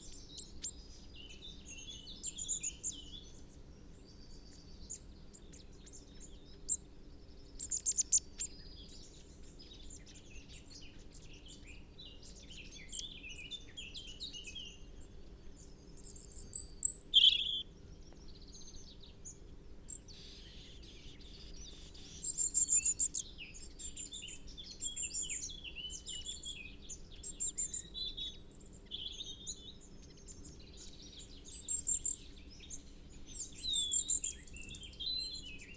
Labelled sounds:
Long-tailed Tit (Aegithalos caudatus)